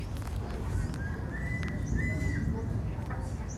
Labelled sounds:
Crested Serpent Eagle (Spilornis cheela)
- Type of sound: call
- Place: Linchunling Forest Park, Sanya, Hainan, China
- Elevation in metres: 140
- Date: 2023-02-14 11:00